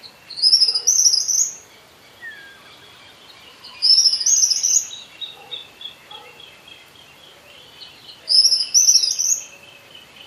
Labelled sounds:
Tropical Kingbird (Tyrannus melancholicus)
- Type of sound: song
- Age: adult
- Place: Reserva do Setor Sítio de Recreio Caraíbas-Goiânia, Goiás, Brazil
- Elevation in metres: 750
- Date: 2022-06-28 8:35